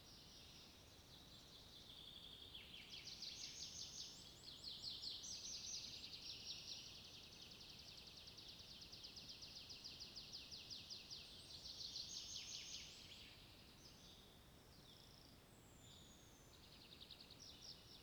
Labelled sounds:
Tree Pipit (Anthus trivialis)
- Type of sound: song